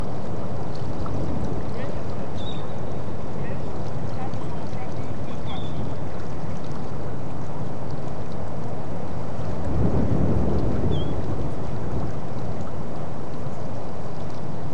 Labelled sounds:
American Golden Plover (Pluvialis dominica)
- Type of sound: nocturnal flight call
- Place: Ballyvoge, Cork, County Cork, Ireland
- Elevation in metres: 50
- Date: 2021-10-07 04:30